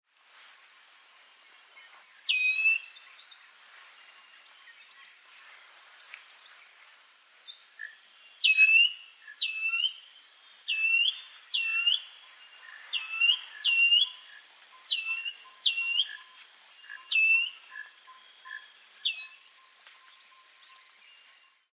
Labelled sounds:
Olive-green Camaroptera (Camaroptera chloronota)
- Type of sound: call
- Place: Buhoma, Bwindi Impenetrable Forest, Uganda
- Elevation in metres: 1500
- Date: 2015-03-01 09:48